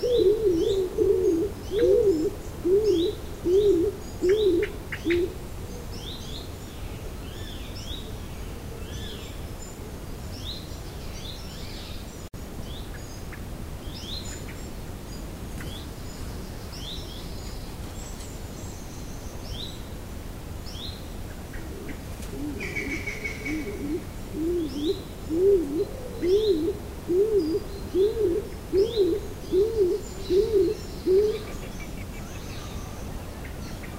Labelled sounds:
Stock Dove (Columba oenas)
- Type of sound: song